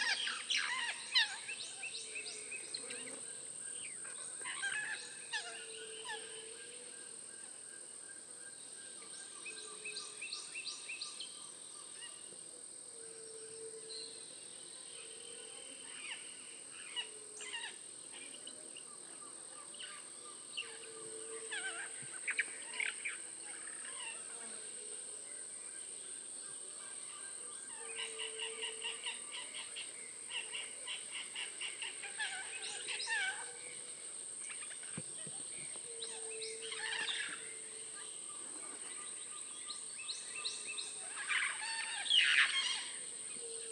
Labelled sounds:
White-fronted Amazon (Amazona albifrons)
- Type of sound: call